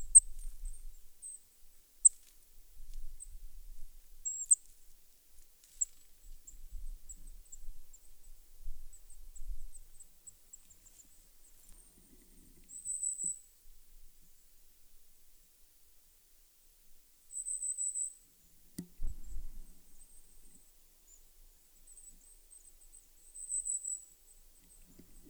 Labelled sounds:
Goldcrest (Regulus regulus)
- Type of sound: call